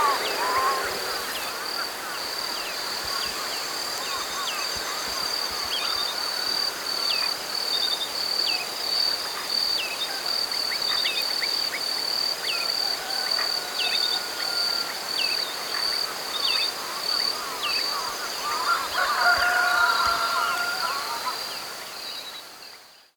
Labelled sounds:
Giant Snipe (Gallinago undulata)
- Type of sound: flight display